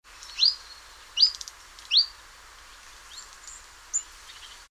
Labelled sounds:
Common Chiffchaff (Phylloscopus collybita)
- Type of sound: call
- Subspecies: abietinus
- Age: juvenile
- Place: Gmina Stegna, nowodworski, pomorskie, Poland
- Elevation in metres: 10
- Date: 2015-09-19 10:00
- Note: Hostile clapping beak - guarding the resources